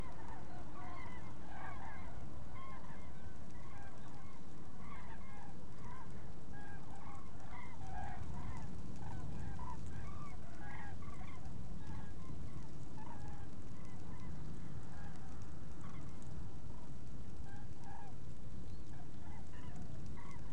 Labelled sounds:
Common Crane (Grus grus)
- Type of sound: call
- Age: adult
- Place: Bäerbuerg, Gréiwemaacher, Distrikt Gréiwemaacher, Luxembourg
- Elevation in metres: 280
- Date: 2020-10-20 19:00
- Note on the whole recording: Recorded using SMM by Wildlife Acoustics